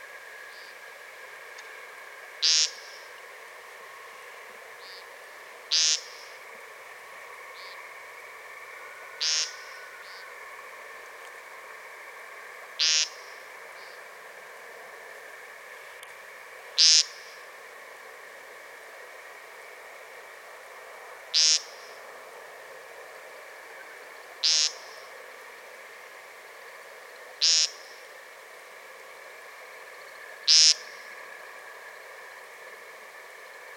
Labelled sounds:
American Woodcock (Scolopax minor)